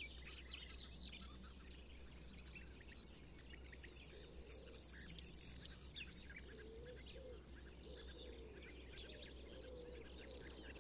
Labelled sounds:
Corn Bunting (Emberiza calandra)
- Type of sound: song